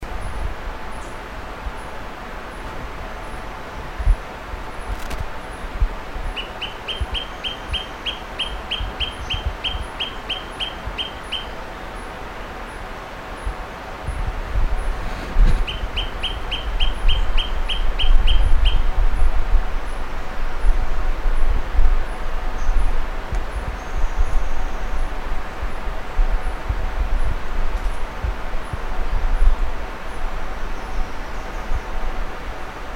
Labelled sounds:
Smoke-colored Pewee (Contopus fumigatus)
- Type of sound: call
- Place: Reserva Natural Mesenia - Paramillo, Colombia
- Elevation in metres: 2200
- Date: 2012-02-15 06:16